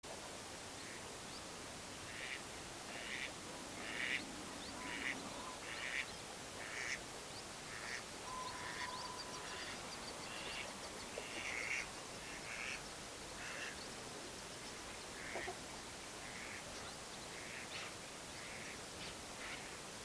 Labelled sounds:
Eastern Spot-billed Duck (Anas zonorhyncha)
- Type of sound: call
- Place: Khasanskiy rayon, Primorskiy kray, Russian Federation
- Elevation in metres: 130
- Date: 2015-04-24 02:30